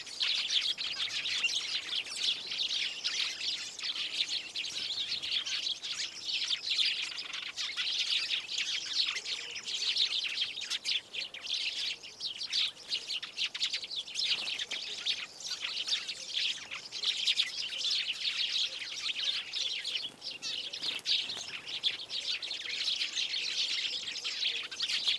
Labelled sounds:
Eurasian Tree Sparrow (Passer montanus)
- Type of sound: call